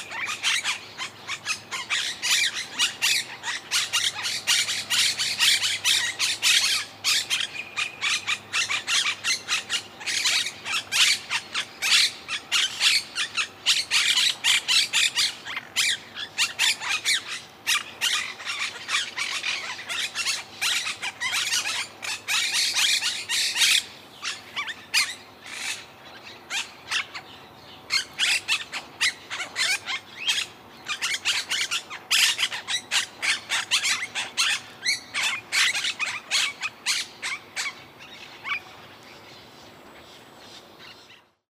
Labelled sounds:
Monk Parakeet (Myiopsitta monachus)
- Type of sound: call